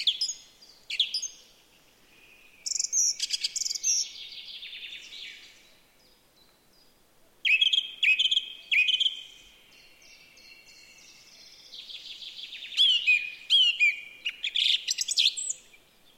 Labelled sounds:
Song Thrush (Turdus philomelos)
- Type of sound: song